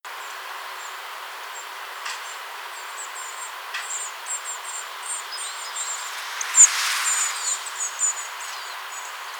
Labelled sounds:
Hawfinch (Coccothraustes coccothraustes)
- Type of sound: flight call
- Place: Baikal Ringing Station, Tankhoy, Irkutsk, Russian Federation
- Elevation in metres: 440
- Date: 2018-05-16 05:51
- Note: Volume increase and high pass filter used. Bird flock on migration - flyby. Also wing beat from the passing flock of birds - passing very fast